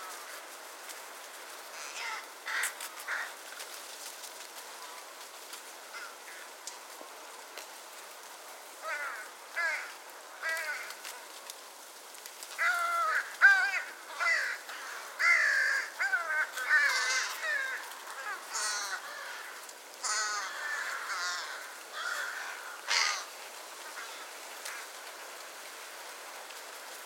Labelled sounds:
American Crow (Corvus brachyrhynchos)
- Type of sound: call